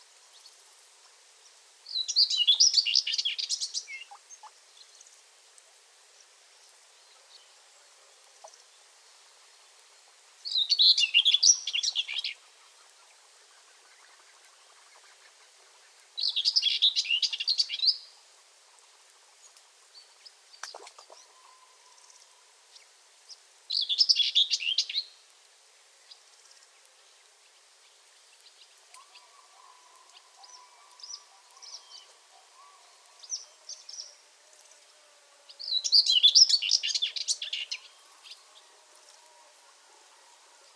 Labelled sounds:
Common Whitethroat (Curruca communis)
- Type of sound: song